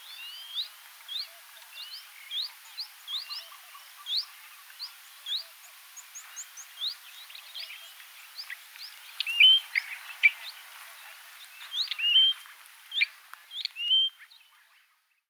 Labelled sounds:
Anteater Chat (Myrmecocichla aethiops)
- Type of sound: song